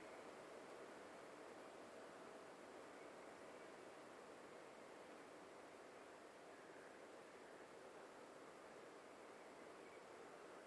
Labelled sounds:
Mallard (Anas platyrhynchos)
- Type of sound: call